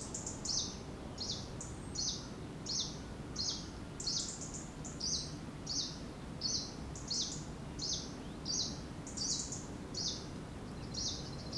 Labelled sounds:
Greenish Warbler (Phylloscopus trochiloides)
- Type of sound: call